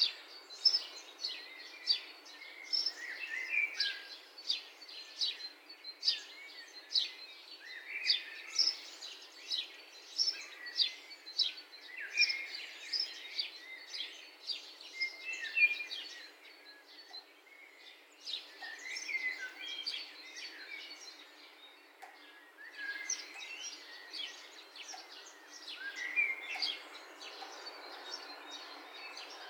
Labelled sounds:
House Sparrow (Passer domesticus)